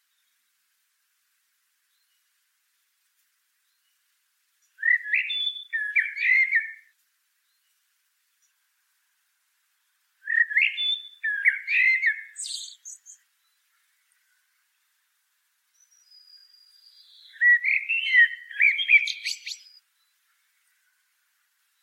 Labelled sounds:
Common Blackbird (Turdus merula)
- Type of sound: song